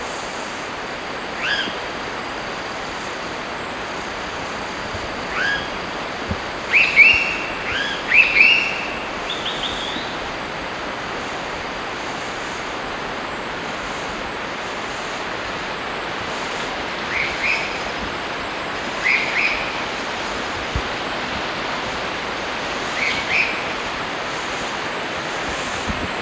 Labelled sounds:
Piping Crow (Corvus typicus)
- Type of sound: call
- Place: Lore Lindu National Park, Sulawesi, Indonesia
- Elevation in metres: 1900
- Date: 1997-08-07